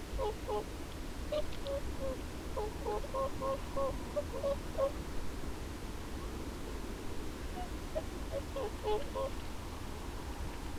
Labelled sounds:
Whooper Swan (Cygnus cygnus)
- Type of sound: call